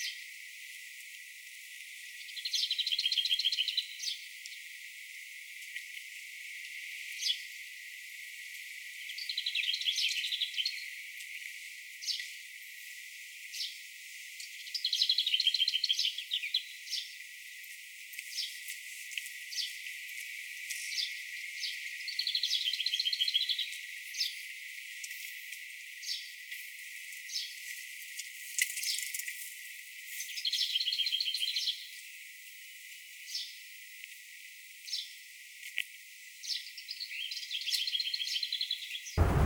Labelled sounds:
Lesser Whitethroat (Curruca curruca)
- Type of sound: song